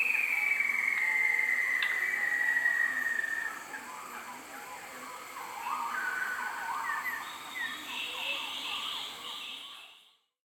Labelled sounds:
Red-breasted Paradise Kingfisher (Tanysiptera nympha)
- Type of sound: song